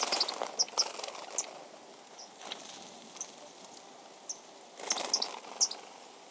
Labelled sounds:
Yellowhammer (Emberiza citrinella)
- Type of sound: call
- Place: Djäkneböle, Umeå, Västerbottens län, Sweden
- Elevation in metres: 40
- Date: 2018-08-23 12:30